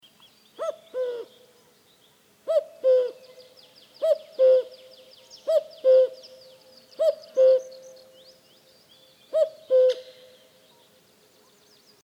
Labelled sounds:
Common Cuckoo (Cuculus canorus)
- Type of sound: song
- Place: Stensjön, Bjuråker, Hälsingland, Sweden
- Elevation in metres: 340
- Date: 2021-06-06 00:00